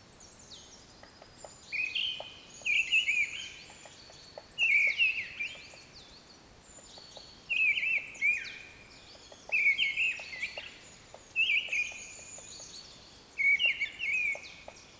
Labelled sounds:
Mistle Thrush (Turdus viscivorus)
- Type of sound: song